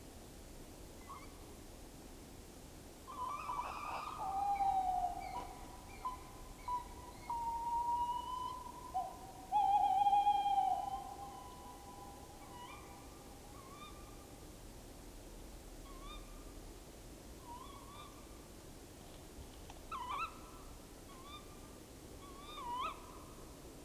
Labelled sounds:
Tawny Owl (Strix aluco)
- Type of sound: call, song
- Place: Tärnan, Uppland, Sweden
- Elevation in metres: 70
- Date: 2021-05-07 00:00
- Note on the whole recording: Loudest 00:33 and 04:10 SNR 47dB(ISO/ITU)